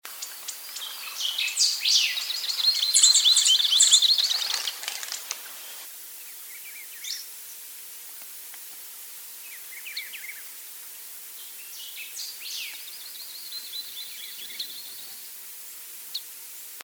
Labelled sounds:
Scimitar-billed Woodcreeper (Drymornis bridgesii)
- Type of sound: song
- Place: Agua Blanca, Santa Cruz, Bolivia
- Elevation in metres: 500
- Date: 2001-09-25 10:00
- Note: Natural song from a bird in chaco woodland. Overcast and remarkably cool weather